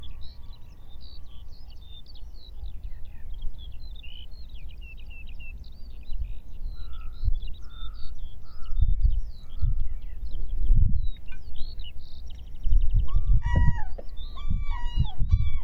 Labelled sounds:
Eurasian Skylark (Alauda arvensis)
- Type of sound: song
- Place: Gifhorn (near Giebel), Niedersachsen, Germany
- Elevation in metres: 70
- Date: 2021-04-12 17:50
- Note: Soft audacity noise reduction